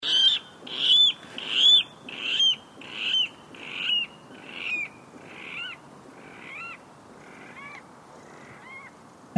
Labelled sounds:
Water Rail (Rallus aquaticus)
- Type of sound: song
- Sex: male
- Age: adult
- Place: marais de Fontenay le vicomte (near Fontenay-le-Vicomte), Essonne, Île-de-France, France
- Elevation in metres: 50
- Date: 2023-01-05 10:30
- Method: in the hand